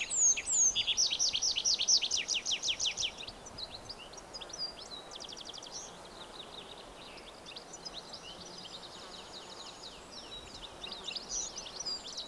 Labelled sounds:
Tree Pipit (Anthus trivialis)
- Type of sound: song